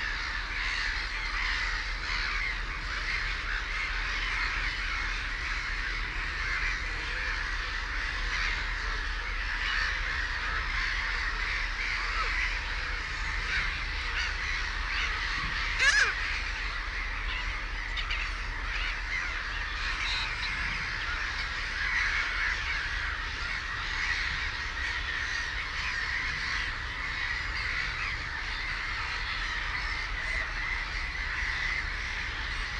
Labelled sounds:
Black-headed Gull (Chroicocephalus ridibundus)